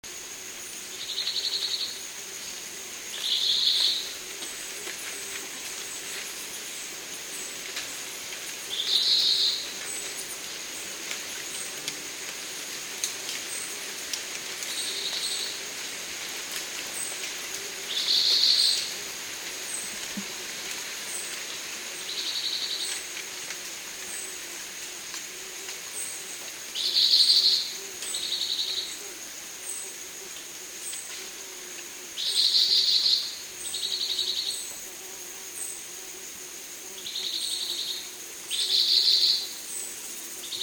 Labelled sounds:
Rufous-bellied Euphonia (Euphonia rufiventris)
- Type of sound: song
- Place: Humaitá, AM. Sítio Boa Fé, Brazil
- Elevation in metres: 60
- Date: 2003-03-25 14:56
- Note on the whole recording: terra firme forest - natural song by pair, in separate trees - male on mic, female in distance - both birds eventually seen